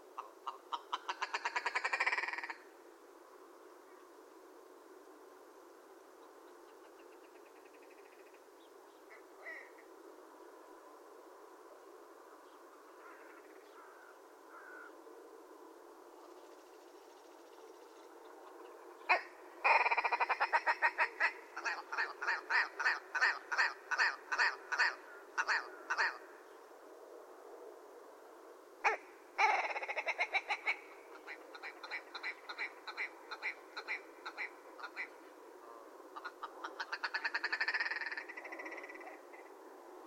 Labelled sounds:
Willow Ptarmigan (Lagopus lagopus)
- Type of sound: call